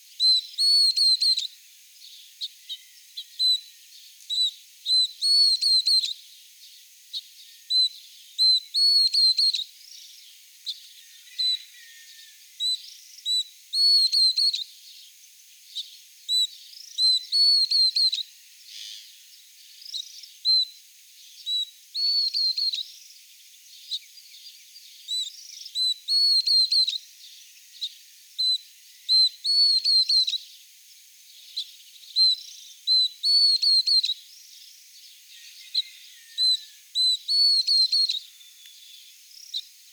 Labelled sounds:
Northern Beardless Tyrannulet (Camptostoma imberbe)
- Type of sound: song